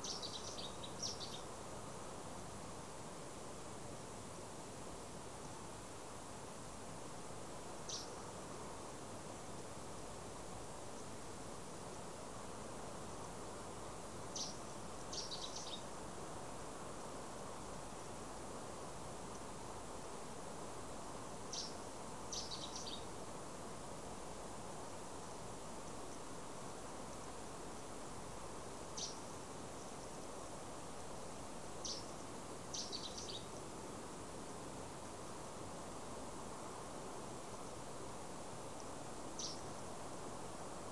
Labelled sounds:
Cetti's Warbler (Cettia cetti)
- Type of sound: song